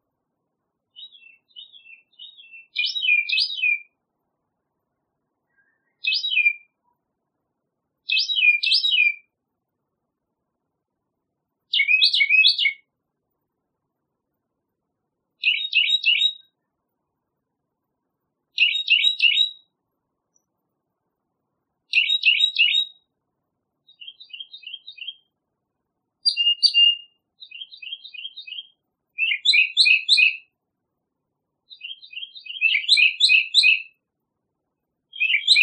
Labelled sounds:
Northern Mockingbird (Mimus polyglottos)
- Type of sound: call